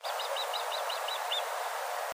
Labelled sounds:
Western Osprey (Pandion haliaetus)
- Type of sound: call
- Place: Dover, Kent County, Delaware, United States
- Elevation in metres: 10
- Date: 2016-06-18 21:00
- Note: Bird flying over active osprey nest. There were two birds in the nest already, but I'm not sure whether they were chicks, adults, or one of each. Bird called as it flew over, then left. Filtered and amplified